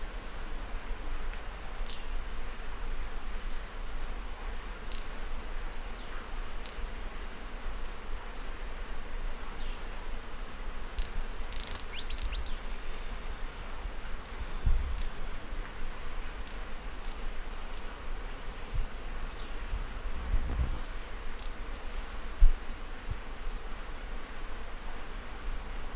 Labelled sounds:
Bronze-olive Pygmy Tyrant (Pseudotriccus pelzelni)